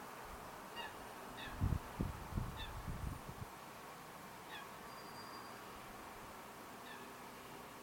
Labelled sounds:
Eurasian Coot (Fulica atra)
- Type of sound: flight call, nocturnal flight call
- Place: Bidasoaldea (near Hondarribia), Gipuzkoa, Euskadi, Spain
- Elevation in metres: 10
- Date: 2021-04-17 23:30